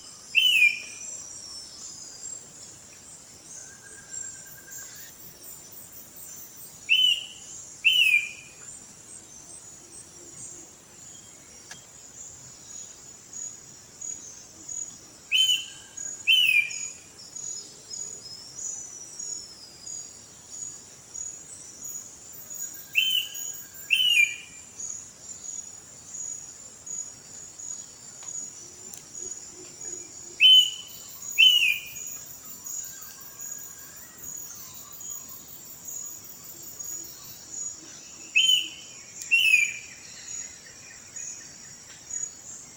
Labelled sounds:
Chestnut-backed Antbird (Poliocrania exsul)
- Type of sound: call